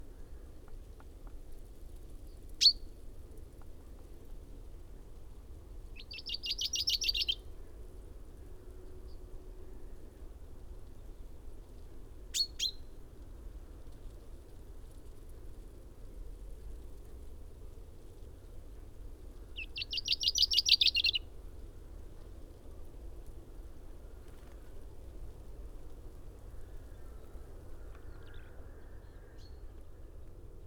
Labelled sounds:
Common Chaffinch (Fringilla coelebs)
- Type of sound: call, song
- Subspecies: coelebs
- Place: Great Britain (near Helperthorpe), North Yorkshire, England, United Kingdom
- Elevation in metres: 80
- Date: 2019-02-11 08:08